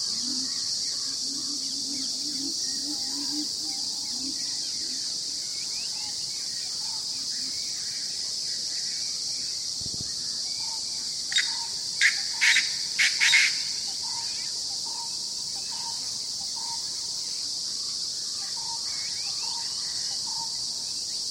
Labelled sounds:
Painted Francolin (Francolinus pictus)
- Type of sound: song